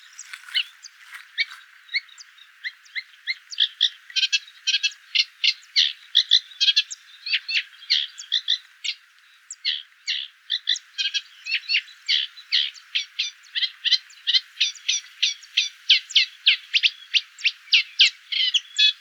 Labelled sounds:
Eurasian Reed Warbler (Acrocephalus scirpaceus)
- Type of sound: song
- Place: Grosseto, Provincia di Grosseto, Toscana, Italy
- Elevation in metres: 0
- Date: 2015-05-20 11:30